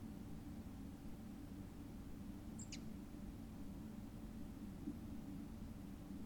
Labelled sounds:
Song Thrush (Turdus philomelos)
- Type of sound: nocturnal flight call
- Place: Great Britain (near Nafferton), East Riding of Yorkshire, England, United Kingdom
- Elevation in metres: 10
- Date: 2022-02-26 01:32